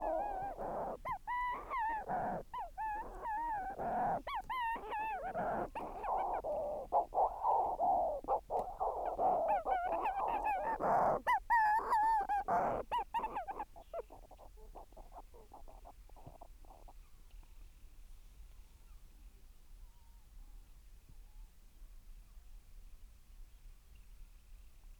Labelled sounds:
Manx Shearwater (Puffinus puffinus)
- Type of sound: call, song
- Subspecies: puffinus
- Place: Marloes and St. Brides, Pembrokeshire, Wales, United Kingdom
- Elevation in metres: 30
- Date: 2016-05-16 00:38
- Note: Manx shearwater calls/song ... not filtered ... open lavaliers on the end of a fishing landing pole ... background noise ... birds calling from burrow